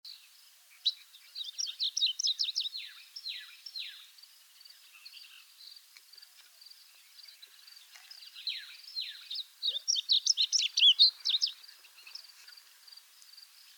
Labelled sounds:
Varied Bunting (Passerina versicolor)
- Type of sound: call, song
- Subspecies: dickeyae
- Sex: male
- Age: adult
- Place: Bald Knob, Cochise County, Arizona, United States
- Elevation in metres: 1300
- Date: 2023-07-21 05:47
- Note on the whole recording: adult male on an exposed perch on top of a 4m dead tree; interval shortened at 0:51; one call note at the start